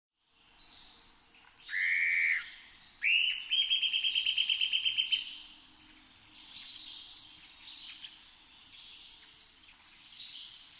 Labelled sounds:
White-breasted Mesite (Mesitornis variegatus)
- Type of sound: song
- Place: Ankarafantsika NP, Mahajanga, Madagascar
- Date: 2012-10-11 07:00